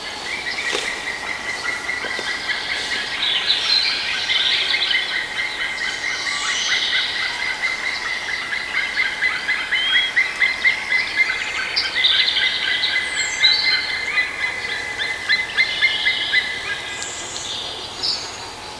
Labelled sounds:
White-tailed Eagle (Haliaeetus albicilla)
- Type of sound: song
- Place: Vallentunasjön, Täby, Stockholms län, Sweden
- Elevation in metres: 10
- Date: 2016-05-04 12:00
- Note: Large bird of prey seen, but not clearly. Sea eagle? Osprey?